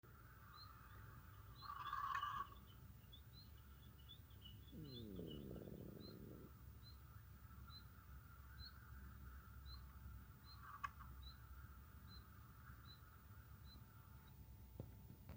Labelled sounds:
Common Nightingale (Luscinia megarhynchos)
- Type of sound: call
- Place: San Quirino, Province of Pordenone, Friuli-Venezia Giulia, Italy
- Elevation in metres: 150
- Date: 2023-09-12 07:20